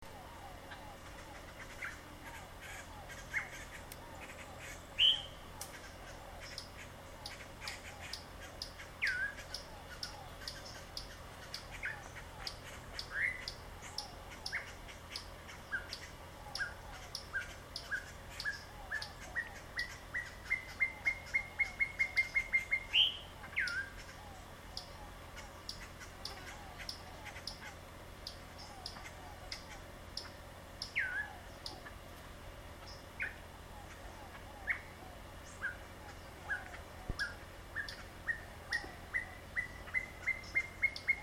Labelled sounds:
Black-striped Sparrow (Arremonops conirostris)
- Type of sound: song
- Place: El Zamorano, San Antonio de Oriente, Departamento de Francisco Morazán, Honduras
- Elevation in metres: 750
- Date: 2019-10-19 09:00
- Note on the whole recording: This was a vagrant individual that seemed to set up a territory and sing fairly frequently over a 4-6 week period in autumn 2019. Not a regulary-occurring species at this location (which is on the Pacific versant)